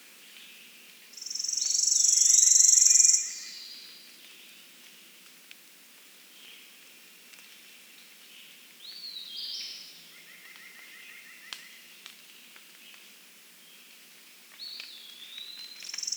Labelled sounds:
Worm-eating Warbler (Helmitheros vermivorum)
- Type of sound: song